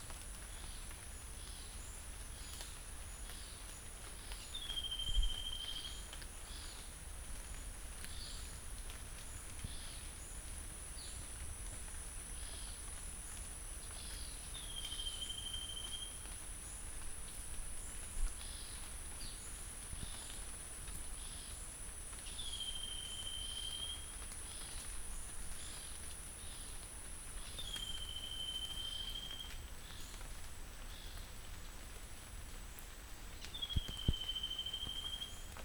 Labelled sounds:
Trilling Gnatwren (Ramphocaenus melanurus)
- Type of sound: song